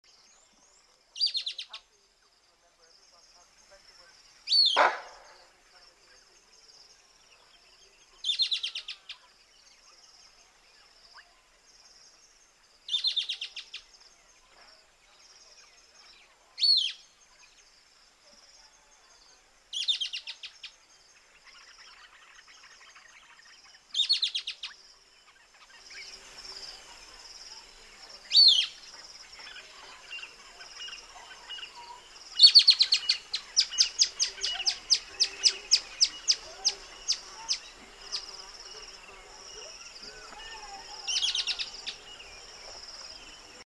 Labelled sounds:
Speckled Mousebird (Colius striatus)
- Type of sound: call
- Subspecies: kiwuensis
- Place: Rwakobo Lodge, Uganda
- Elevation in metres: 1325
- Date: 2015-09-11 18:53
- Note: Three birds